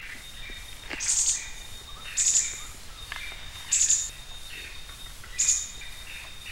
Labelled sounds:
Olive Spinetail (Cranioleuca obsoleta)
- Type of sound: call
- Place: Intervales National Park, Sao Paulo, Brazil
- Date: 2004-08-04 17:30
- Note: ID certainty 80%. (Archiv. tape 330 side A track 37 seq. A)